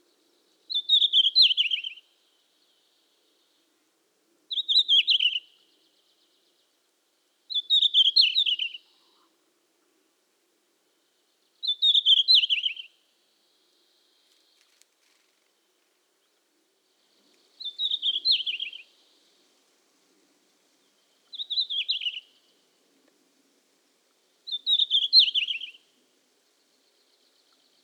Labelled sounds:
Red-flanked Bluetail (Tarsiger cyanurus)
- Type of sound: song